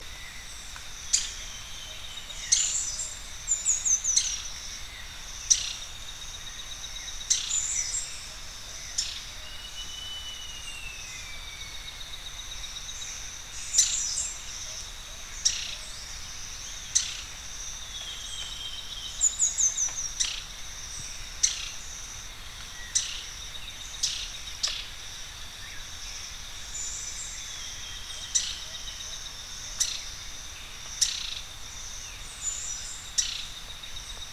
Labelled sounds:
Bahia Spinetail (Synallaxis cinerea)
- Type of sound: call
- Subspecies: cinerea
- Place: Boa Nova humid area, Bahia, Brazil
- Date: 2004-02-06 06:30
- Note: ID certainty 100%. (Archiv. tape 308 side B track 23 seq. A)